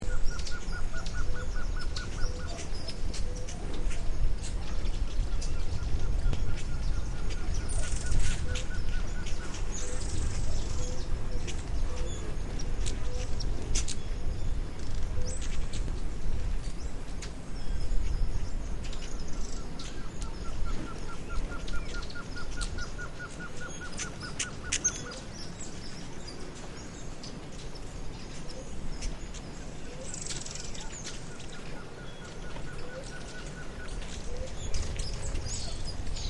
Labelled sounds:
Blue-crowned Trogon (Trogon curucui)
- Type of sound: song
- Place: Quebrada Mishquiyacu, Moyobamba, San Martin, Peru
- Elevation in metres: 1100
- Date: 2011-05-20 08:40
- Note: Somewhat distant bird, recorded from the hummingbird feeder garden at the new lodge